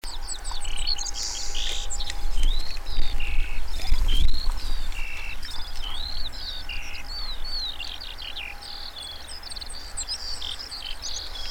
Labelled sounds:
Eurasian Skylark (Alauda arvensis)
- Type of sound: song
- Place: Victoria Airport, North Saanich, Vancouver Island, BC, Canada
- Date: 2013-04-21 06:19